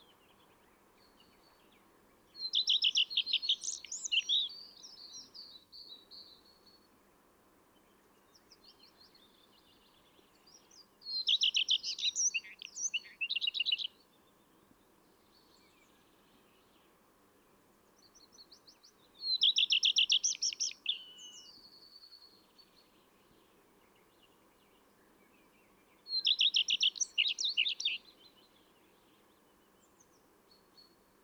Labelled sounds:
Common Whitethroat (Curruca communis)
- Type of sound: song